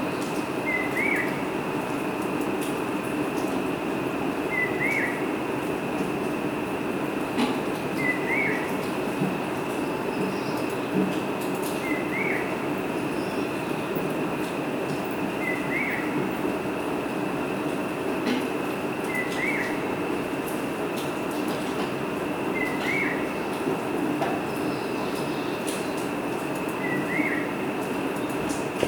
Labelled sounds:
Large Hawk-Cuckoo (Hierococcyx sparverioides)
- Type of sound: song